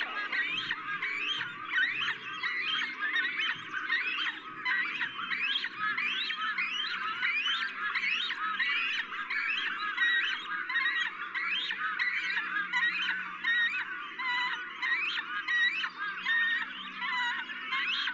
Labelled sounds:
Great Cormorant (Phalacrocorax carbo)